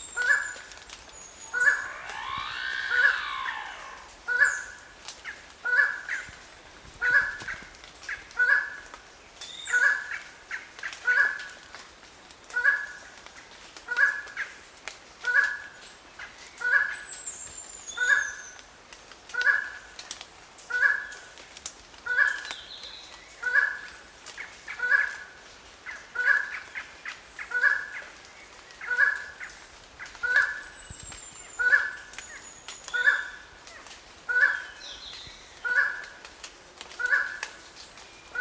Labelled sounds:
Highland Tinamou (Nothocercus bonapartei)
- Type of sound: song